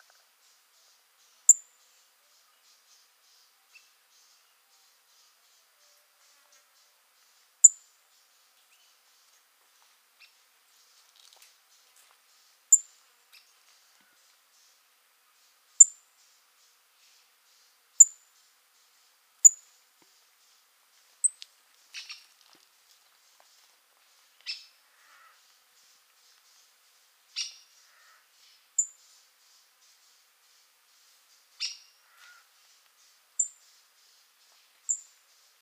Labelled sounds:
Pacific-slope Flycatcher (Empidonax difficilis)
- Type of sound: call